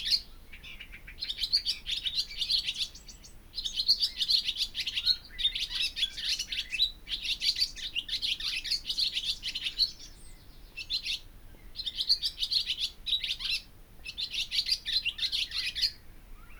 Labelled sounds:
Barn Swallow (Hirundo rustica)
- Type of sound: song